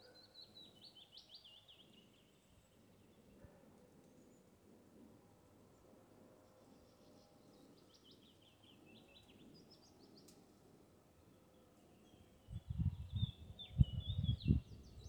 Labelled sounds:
Willow Warbler (Phylloscopus trochilus)
- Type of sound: song